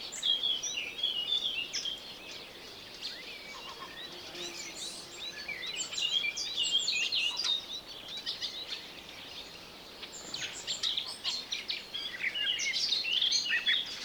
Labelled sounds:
Eurasian Blackcap (Sylvia atricapilla)
- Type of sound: song
- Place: Gedser, Danmarksgade, Denmark
- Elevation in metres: 8
- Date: 2017-05-21 05:46